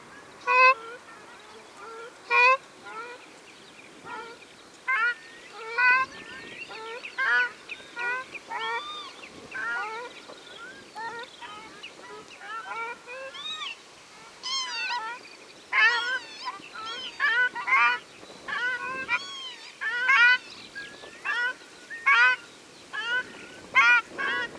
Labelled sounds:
Ruddy Shelduck (Tadorna ferruginea)
- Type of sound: flight call